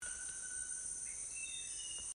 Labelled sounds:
Lawrence's Thrush (Turdus lawrencii)
- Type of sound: call
- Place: IBAA House Tambopata, Madre de Dios, Peru
- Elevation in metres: 200
- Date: 2019-07-22 09:00